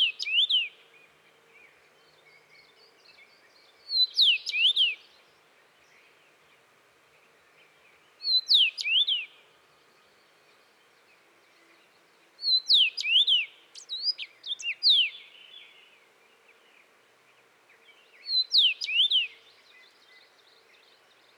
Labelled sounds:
Common Rosefinch (Carpodacus erythrinus)
- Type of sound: song